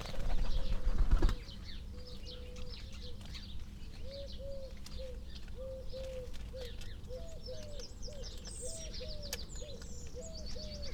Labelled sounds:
Common Starling (Sturnus vulgaris)